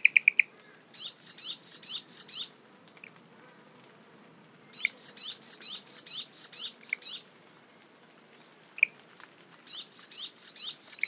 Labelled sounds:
Japanese Tit (Parus minor)
- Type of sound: song